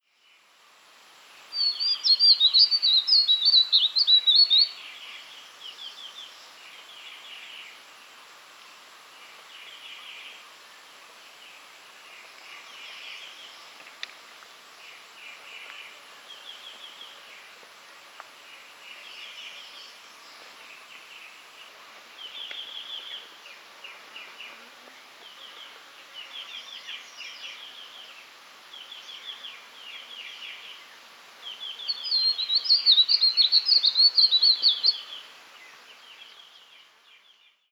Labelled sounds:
Verditer Flycatcher (Eumyias thalassinus)
- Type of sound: song
- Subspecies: thalassinus
- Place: Doi Lang West Slope, Doi Pha Hom Pok National Park, Fang, Chiang Mai, Thailand
- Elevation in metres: 1700
- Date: 2019-02-24 08:38